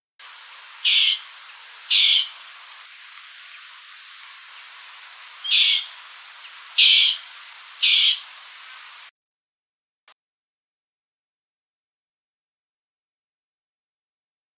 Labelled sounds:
Dartford Warbler (Curruca undata)
- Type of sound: call
- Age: adult
- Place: Arrondissement d'Aix-en-Provence (near Rognes), Bouches-du-Rhone, Provence-Alpes-Côte d'Azur, France
- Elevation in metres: 280
- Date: 2022-03-08 09:00